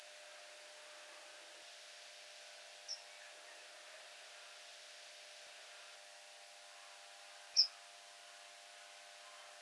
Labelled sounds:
Eurasian Coot (Fulica atra)
- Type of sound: flight call, nocturnal flight call
- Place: Aljarafe (near Sanlúcar la Mayor), Sevilla, Andalucía, Spain
- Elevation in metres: 140
- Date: 2024-03-12 03:00